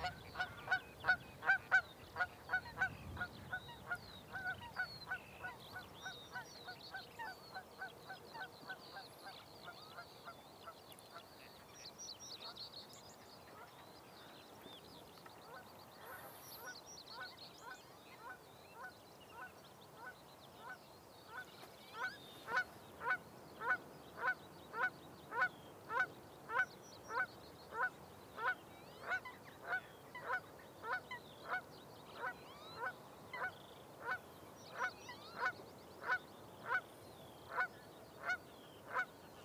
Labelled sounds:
Canada Goose (Branta canadensis)
- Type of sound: song